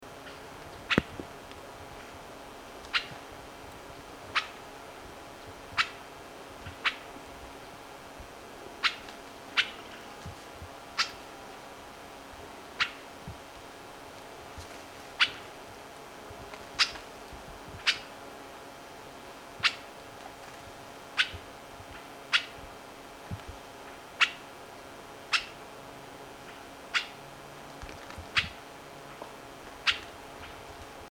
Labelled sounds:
Diademed Tanager (Stephanophorus diadematus)
- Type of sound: call
- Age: adult
- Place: Campos do Jordão, São Paulo, Brazil
- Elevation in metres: 1900
- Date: 2020-05-28 14:00